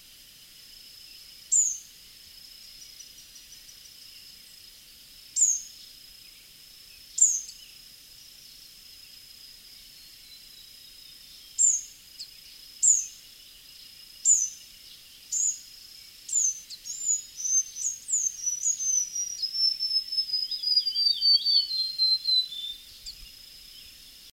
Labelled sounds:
White-rimmed Warbler (Myiothlypis leucoblephara)
- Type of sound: song